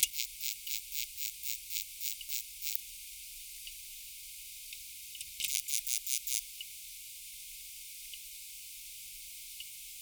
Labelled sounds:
Lost Bright Bush-cricket (Poecilimon amissus)
- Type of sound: calling song
- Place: Lesbos/Mytilini, Vrissa environs, castle ruin SE, Greece
- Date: 1993-05-28 22:00